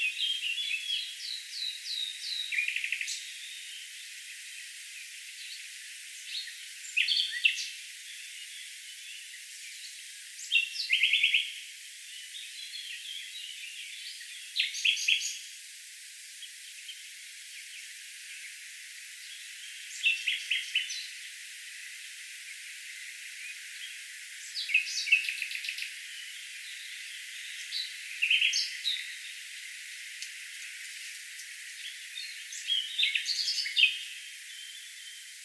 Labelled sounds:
Common Nightingale (Luscinia megarhynchos)
- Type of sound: song